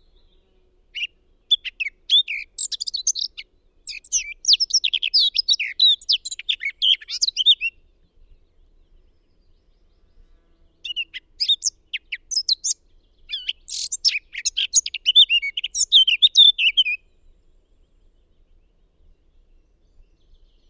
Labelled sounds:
Eurasian Blackcap (Sylvia atricapilla)
- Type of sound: song